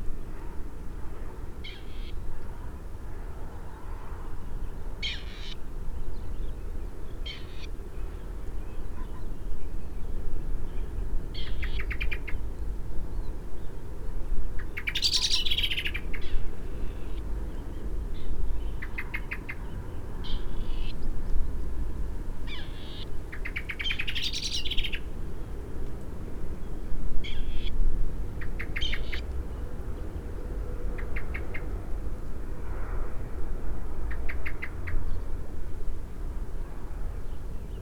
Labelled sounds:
Grey Partridge (Perdix perdix)
- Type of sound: call